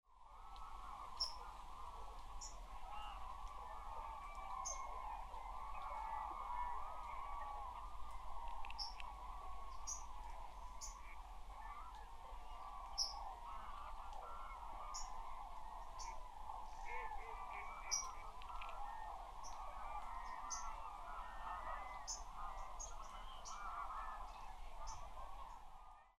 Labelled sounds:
Yellowhammer (Emberiza citrinella)
- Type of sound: call
- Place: Akcja Siemianowka Bird Ringing Station (near Siemianowka), Podlaskie Voivodeship, Poland
- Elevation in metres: 150
- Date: 2020-10-17 06:30